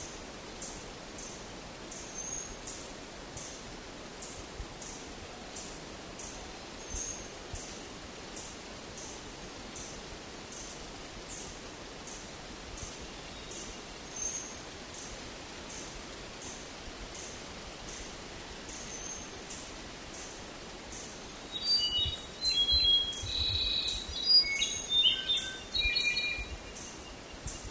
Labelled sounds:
Slate-colored Solitaire (Myadestes unicolor)
- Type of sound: song